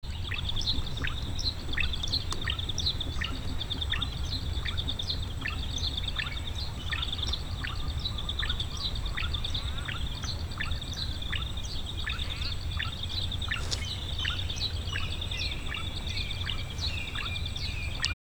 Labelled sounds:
Croaking Cisticola (Cisticola natalensis)
- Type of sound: song
- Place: Station scientifique de Lamto, Ivory Coast
- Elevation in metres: 80
- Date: 2021-05-16 08:30